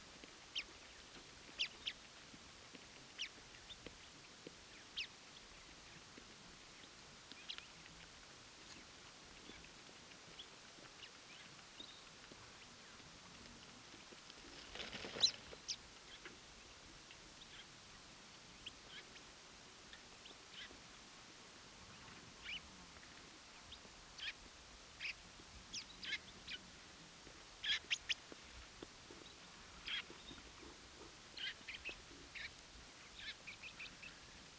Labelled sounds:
Blyth's Pipit (Anthus godlewskii)